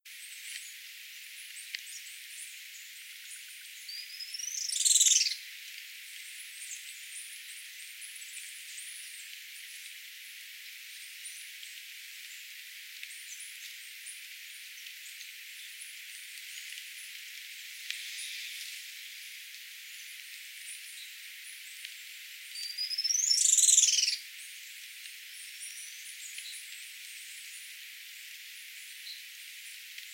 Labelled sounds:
White-banded Tyrannulet (Mecocerculus stictopterus)
- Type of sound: song
- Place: Cajamarca, Tolima, Colombia
- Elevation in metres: 3000
- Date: 2013-03-23 16:25